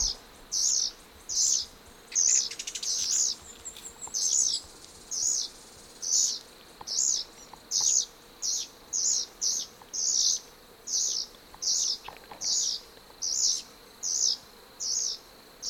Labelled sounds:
Mountain Wren (Troglodytes solstitialis)
- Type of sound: call
- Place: Florida, Departamento de Santa Cruz, Bolivia
- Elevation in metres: 2100
- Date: 2021-03-09 10:54